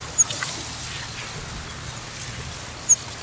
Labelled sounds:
Olive-backed Pipit (Anthus hodgsoni)
- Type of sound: flight call
- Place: Happy Island, Hebei, China
- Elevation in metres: 2
- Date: 2010-09-26
- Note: bunting-like high-pitched call